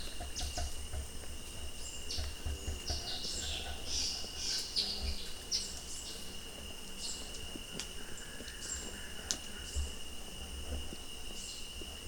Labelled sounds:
Red-vented Malimbe (Malimbus scutatus)
- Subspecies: scutatus
- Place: New Debiso, Bia, Western Region, Ghana
- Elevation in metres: 200
- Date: 2001-01-20 11:00
- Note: No modification. On a trail within walking distance from the New Debiso entrance of the Bia NP, but no exact coordinates